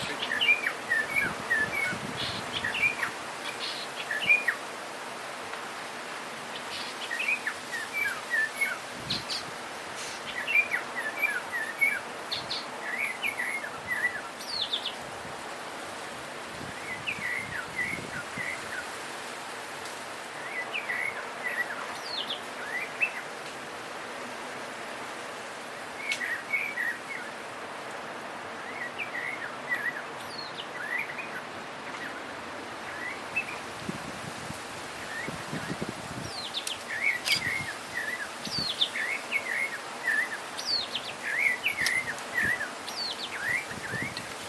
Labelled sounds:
Red-capped Robin-Chat (Cossypha natalensis)
- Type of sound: song
- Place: Port Alfred, Western District, Eastern Cape, South Africa
- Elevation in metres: 10
- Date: 2015-07-12 02:30
- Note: Bird seen in thick sea bush near a blind river near the sea in a suburban garden. High pass filter used to eliminate the sound of the ocean